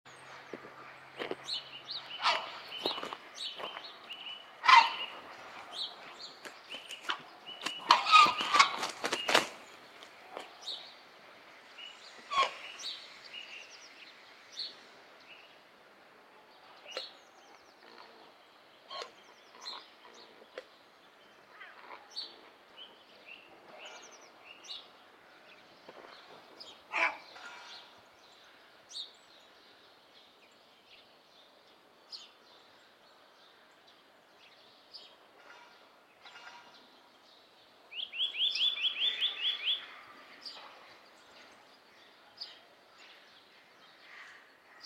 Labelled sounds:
Grey Heron (Ardea cinerea)
- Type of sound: call
- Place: Augsburg, Bavarian Swabia, Bavaria, Germany
- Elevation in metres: 490
- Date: 2013-03-01 08:30
- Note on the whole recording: These birds are feeding-guests in the Zoo of Augsburg. They fly each morning to the Zoo, for the food. The recording was made outside of the Zoo at the edge of the town forest